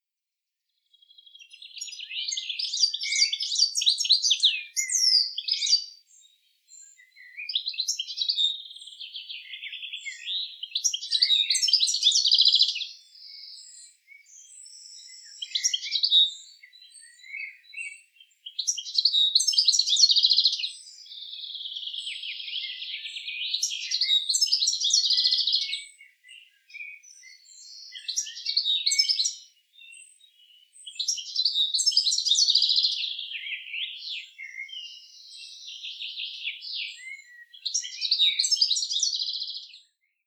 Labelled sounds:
European Goldfinch (Carduelis carduelis)
- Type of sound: call, song
- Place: Blomberg, near Detmold, Nordrhein-Westfalen, Germany
- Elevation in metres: 160
- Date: 2017-05-26 12:18